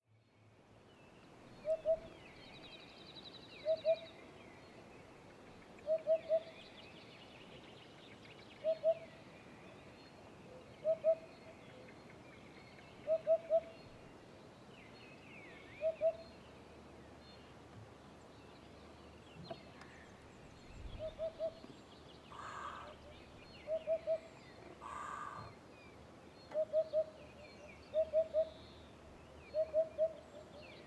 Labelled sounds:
Eurasian Hoopoe (Upupa epops)
- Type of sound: song
- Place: Montagna dei Fiori, AP, Italy
- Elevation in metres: 1100
- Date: 2017-05-05 10:30
- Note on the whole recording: A pair in a clearing of a mixed coniferous wood